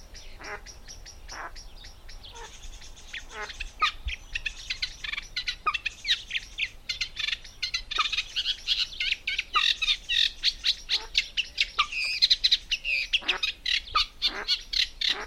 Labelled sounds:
Eurasian Reed Warbler (Acrocephalus scirpaceus)
- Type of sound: song